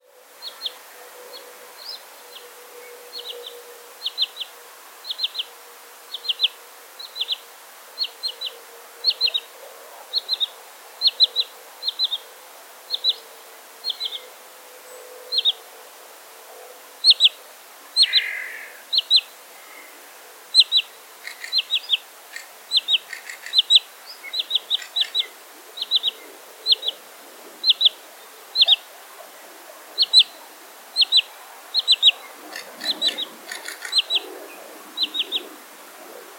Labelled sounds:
Wood Sandpiper (Tringa glareola)
- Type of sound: flight call
- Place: Tessenderlo, Limburg, Vlaanderen, Belgium
- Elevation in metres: 20
- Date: 2017-07-22 08:25